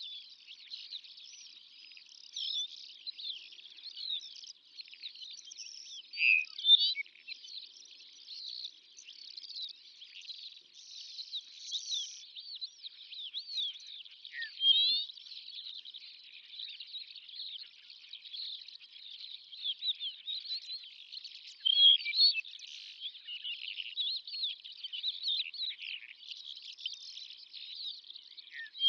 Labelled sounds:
Dupont's Lark (Chersophilus duponti)
- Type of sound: song